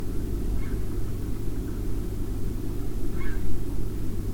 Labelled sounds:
Grey Heron (Ardea cinerea)
- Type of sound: nocturnal flight call
- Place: Great Britain (near Filey), North Yorkshire, England, United Kingdom
- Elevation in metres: 40
- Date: 2021-04-26 04:00